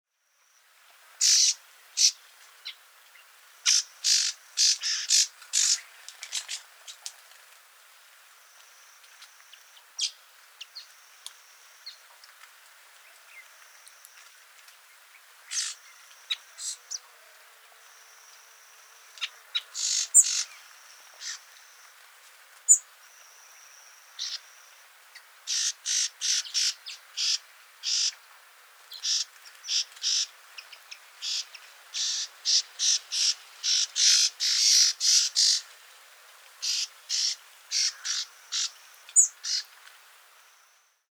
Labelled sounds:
Copper Sunbird (Cinnyris cupreus)
- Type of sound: call
- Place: Chikuni, Bangweulu, Zambia
- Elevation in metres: 1200
- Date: 2020-07-22